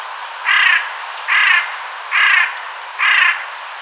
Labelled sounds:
Carrion Crow (Corvus corone)
- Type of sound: call
- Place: Baikal Ringing Station, Tankhoy, Irkutsk, Russian Federation
- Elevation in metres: 440
- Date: 2018-05-24 05:10